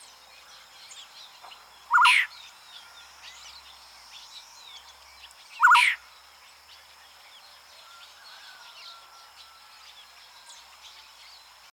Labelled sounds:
Black-headed Gonolek (Laniarius erythrogaster)
- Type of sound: call